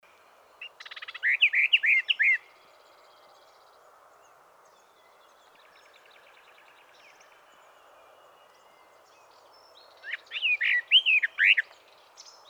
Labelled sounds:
Western Orphean Warbler (Curruca hortensis)
- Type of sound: song
- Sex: male
- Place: Plans de la Vinya nova, Collbató, Catalunya, Spain
- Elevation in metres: 440
- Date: 2018-05-01 10:30